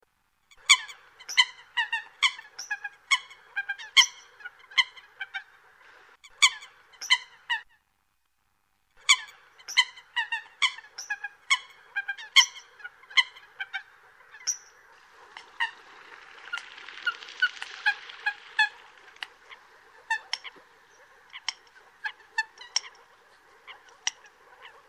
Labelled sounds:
Eurasian Coot (Fulica atra)
- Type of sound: call
- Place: Hornborgarsjön, Västergötland, Sweden
- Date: 2006-04-22